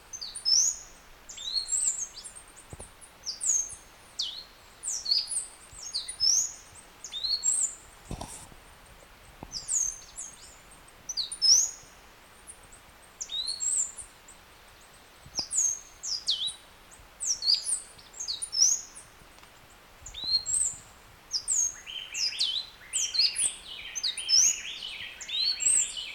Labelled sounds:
Grey-browed Brushfinch (Arremon assimilis)